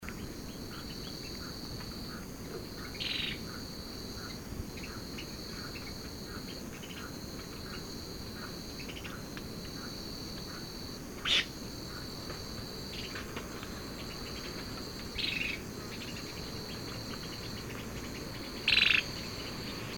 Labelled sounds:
Golden-winged Tody-Flycatcher (Poecilotriccus calopterus)
- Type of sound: call
- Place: Napo: 1 km S Puerto Napo, Ecuador
- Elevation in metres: 443
- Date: 1990-12-15